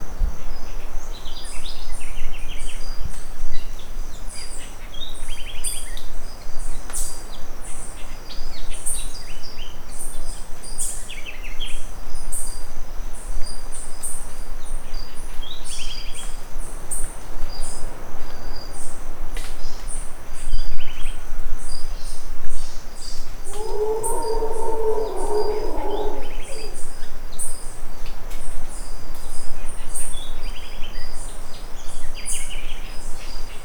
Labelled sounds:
House Wren (Troglodytes aedon)
- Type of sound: song
- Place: Coiba Island, Coiba National Park, Veraguas, Panama
- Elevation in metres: 10
- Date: 2018-08-25 17:01
- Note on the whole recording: Song from one House Wren and call from another. In forest